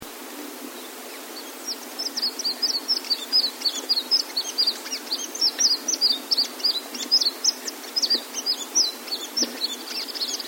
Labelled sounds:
Moustached Flowerpiercer (Diglossa mystacalis)
- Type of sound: song
- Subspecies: mystacalis
- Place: Old rd Cochabamba - V. Tunari, Camp 1; Carrasco NP, Cochabamba, Bolivia
- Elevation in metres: 2500
- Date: 1996-06-25 8:35